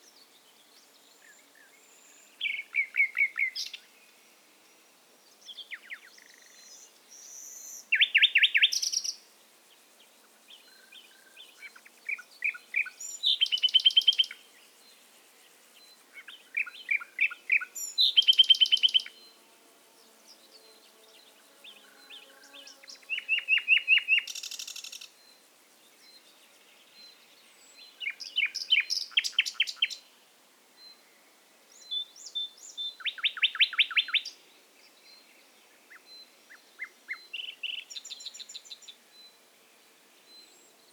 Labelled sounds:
Common Nightingale (Luscinia megarhynchos)
- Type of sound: song